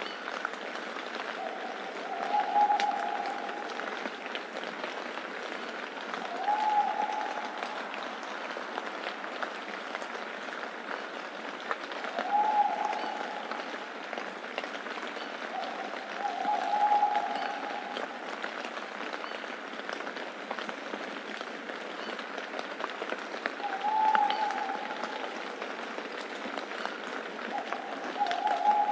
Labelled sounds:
Tawny Owl (Strix aluco)
- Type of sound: call